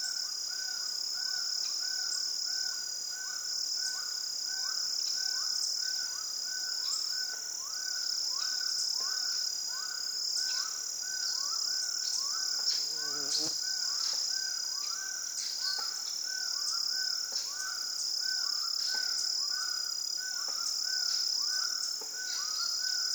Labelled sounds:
Laughing Falcon (Herpetotheres cachinnans)
- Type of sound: call